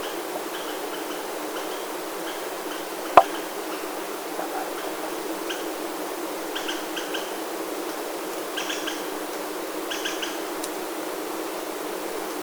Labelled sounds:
Saffron Toucanet (Pteroglossus bailloni)
- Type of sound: song